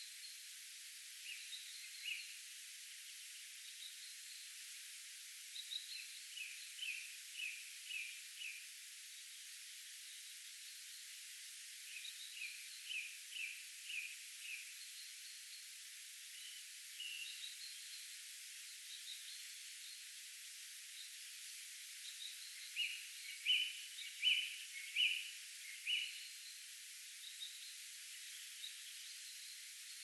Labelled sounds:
Song Thrush (Turdus philomelos)
- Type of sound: song